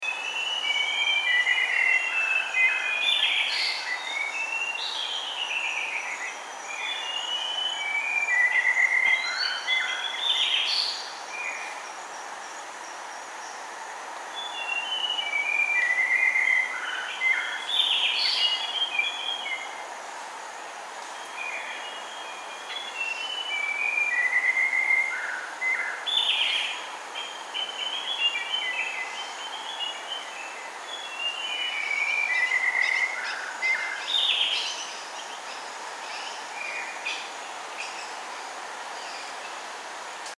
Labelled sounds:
Visayan Shama (Copsychus superciliaris)
- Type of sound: song
- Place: Mt Canlaon, Negros, Philippines
- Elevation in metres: 750
- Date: 2010-04-25